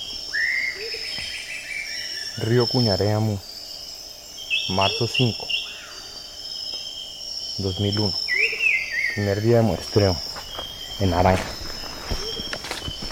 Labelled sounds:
Lawrence's Thrush (Turdus lawrencii)